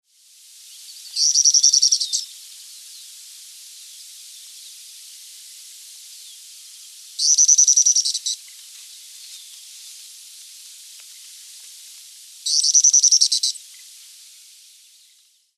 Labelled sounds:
Plain-mantled Tit-Spinetail (Leptasthenura aegithaloides)
- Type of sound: song
- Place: Laguna S Maria, Punta Arenas, XII Region, Chile
- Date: 1999-11-13